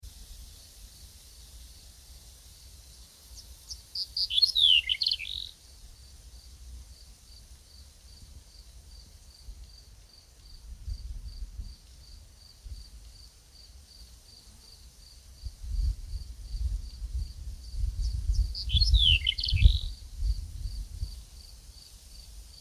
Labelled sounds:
Black-headed Bunting (Emberiza melanocephala)
- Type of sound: song
- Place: Vrpolje, Općina Vrpolje, Brod-Posavina County, Croatia
- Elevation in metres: 80
- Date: 2023-05-19 17:30